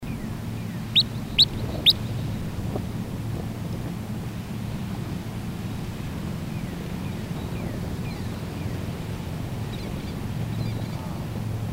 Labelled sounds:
Wilson's Plover (Charadrius wilsonia)
- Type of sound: call, song
- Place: St. Petersburg, Pinellas, Florida, United States
- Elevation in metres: 0
- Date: 2013-04-07 09:00
- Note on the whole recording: Single bird in sandy soil and grasses near the road. Sang like this 1:06 several times but I only captured it once